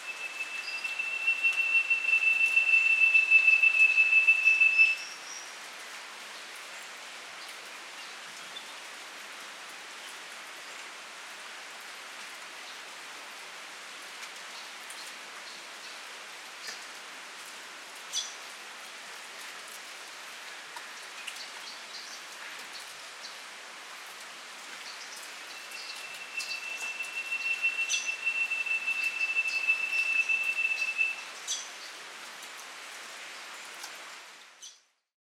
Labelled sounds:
Spotted Jewel-babbler (Ptilorrhoa leucosticta)
- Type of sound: song